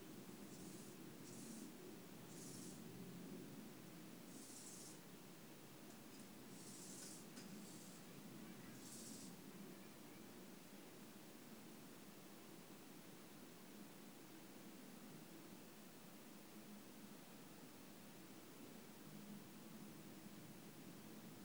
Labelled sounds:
Eisentraut's Bow-winged Grasshopper (Chorthippus eisentrauti)
- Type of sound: calling song